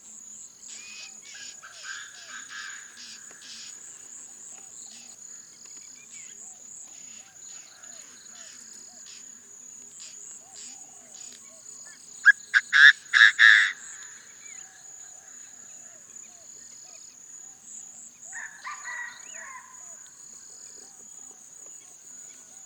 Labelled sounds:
Chinese Francolin (Francolinus pintadeanus)
- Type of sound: song